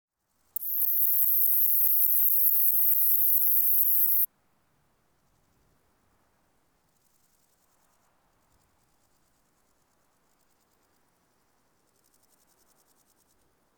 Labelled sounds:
Fat-bellied Saddle Bush-cricket (Pycnogaster jugicola)
- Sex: male
- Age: adult
- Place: Sierra Norte (near Navacerrada), Madrid, Community of Madrid, Spain
- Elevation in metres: 2000
- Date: 2016-08-14 19:10
- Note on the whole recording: Temperature unknown. ? + me66